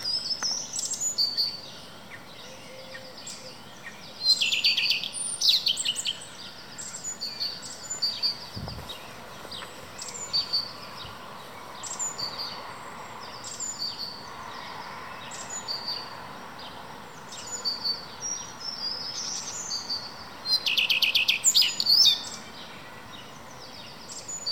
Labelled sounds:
Common Redstart (Phoenicurus phoenicurus)
- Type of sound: song